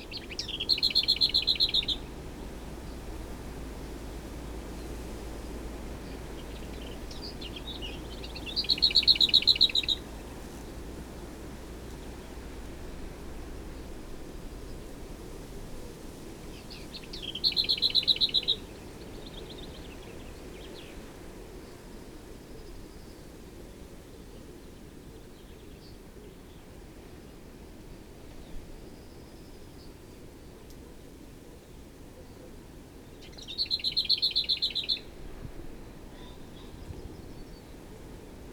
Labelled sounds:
Lesser Whitethroat (Curruca curruca)
- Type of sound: song